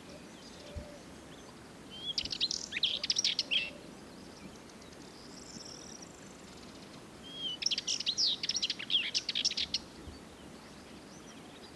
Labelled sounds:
Eastern Subalpine Warbler (Curruca cantillans)
- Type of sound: song